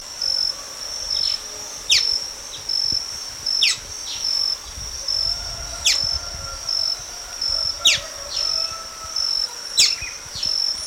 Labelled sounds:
Santa Marta Antbird (Drymophila hellmayri)
- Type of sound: call
- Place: Santa Marta Lorenzo road, Magdalena, Colombia
- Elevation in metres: 500
- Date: 1994-01-03 09:00
- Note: ID certainty 100%. (Archiv. tape 24 side B track 18 seq. A)